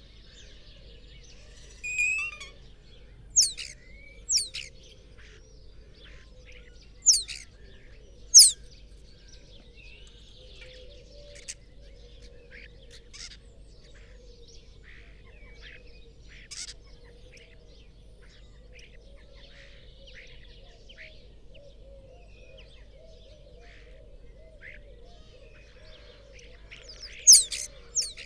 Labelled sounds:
Common Starling (Sturnus vulgaris)
- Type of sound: call